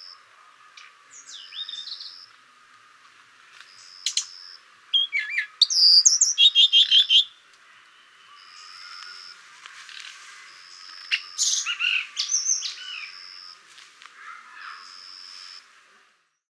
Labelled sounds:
Blue-throated Blue Flycatcher (Cyornis rubeculoides)
- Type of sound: song